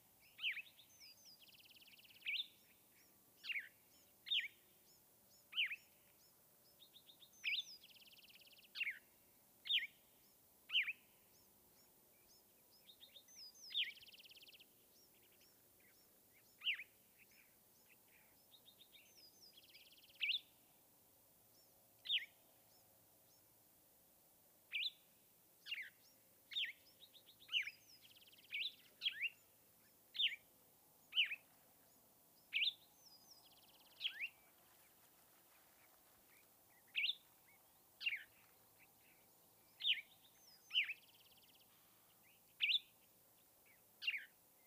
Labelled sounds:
Grey Vireo (Vireo vicinior)
- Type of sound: song